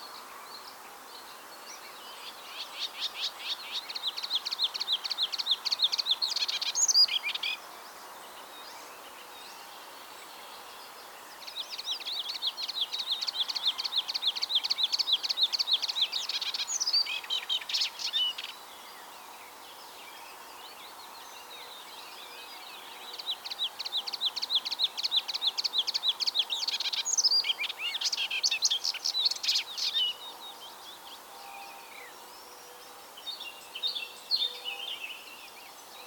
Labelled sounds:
Melodious Warbler (Hippolais polyglotta)
- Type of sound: song